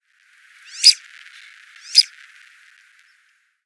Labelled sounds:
Campbell Teal (Anas nesiotis)
- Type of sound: alarm call
- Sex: male
- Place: Campbell Island, New Zealand
- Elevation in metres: 0
- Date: 2017-11-22 18:10
- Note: Same individual as in XC396459 Recording equipment: Marantz PMD-661 mkIII / Sennheiser ME 67 Recording modified with Audacity 2.2.0: - normalized (-0.5 dB) - high pass filter (1500 Hz / rolloff 48 dB) - fade in /fade out